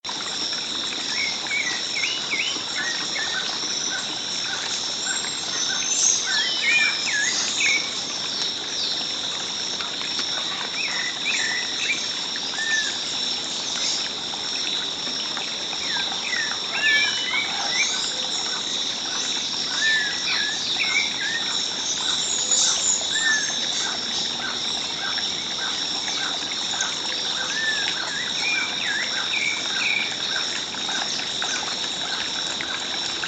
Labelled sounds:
Tropical Mockingbird (Mimus gilvus)
- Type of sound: song
- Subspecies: melanopterus
- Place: Santa María, Boyacá, Colombia
- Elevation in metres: 800
- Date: 2016-04-23 07:30